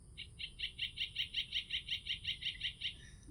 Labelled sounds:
Pied Triller (Lalage nigra)
- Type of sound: song
- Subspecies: nigra
- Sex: male
- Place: Sarawak State Library Recreational Park, Kuching, Sarawak, Malaysia
- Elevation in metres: 12
- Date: 2018-11-25 06:56
- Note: Background noise was filtered from the recording. The male bird was seen on a 12.8 m Ficus benjamina tree at the height of 7.0 m from ground in an urban park. It was seen to be preening while emitting the vocal output